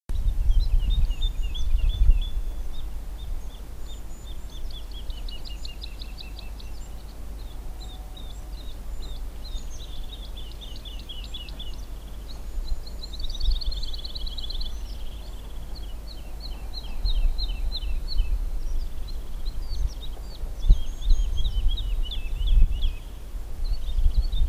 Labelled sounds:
Woodlark (Lullula arborea)
- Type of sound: song
- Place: Parentis-en-Born, Landes forest, Aquitaine, France
- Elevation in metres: 40
- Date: 2016-02-22 11:00
- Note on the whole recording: Bird perched on wire above the track and singing. Cultivated areas at pine forest edge